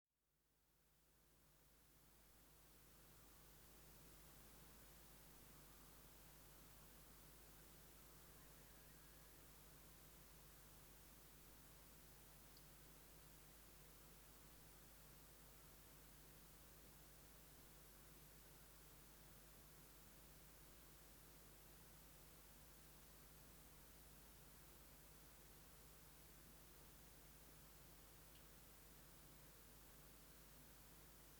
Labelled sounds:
Eurasian Whimbrel (Numenius phaeopus)
- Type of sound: nocturnal flight call
- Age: adult
- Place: Rùm, Highland Council, Scotland, United Kingdom
- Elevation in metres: 10
- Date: 2021-05-13 00:14
- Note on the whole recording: First faint call at 0:08 second call at 0:44